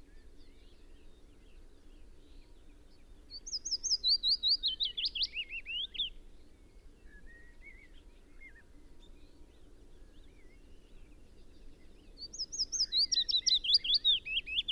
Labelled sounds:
Willow Warbler (Phylloscopus trochilus)
- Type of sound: song